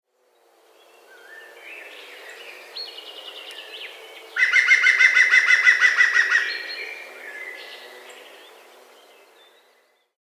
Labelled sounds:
European Green Woodpecker (Picus viridis)
- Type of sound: song
- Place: Naturpark Stromberg-Heuchelberg, Baden-Württemberg, Germany
- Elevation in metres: 360
- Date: 2015-04-24